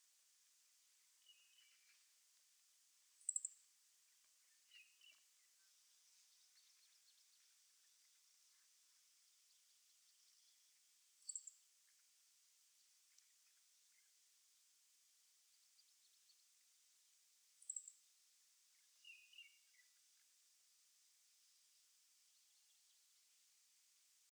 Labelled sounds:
Meadow Bunting (Emberiza cioides)
- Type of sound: call